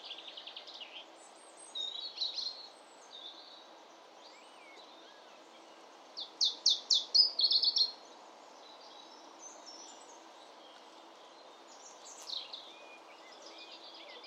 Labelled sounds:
Iberian Chiffchaff (Phylloscopus ibericus)
- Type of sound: song